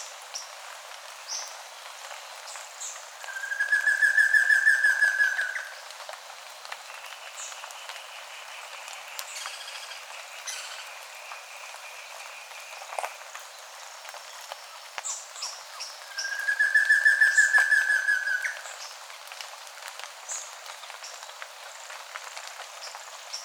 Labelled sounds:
Giant Antshrike (Batara cinerea)
- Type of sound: song